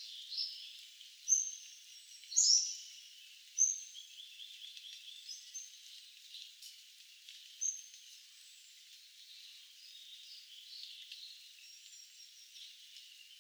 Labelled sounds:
Pacific-slope Flycatcher (Empidonax difficilis)